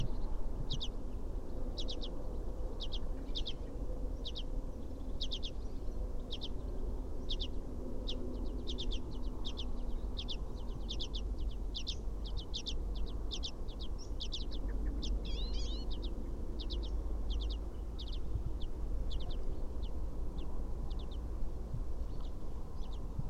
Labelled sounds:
Lesser Redpoll (Acanthis cabaret)
- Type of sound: flight call
- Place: Longford, Longford, County Longford, Ireland
- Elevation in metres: 50
- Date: 2021-11-23 11:00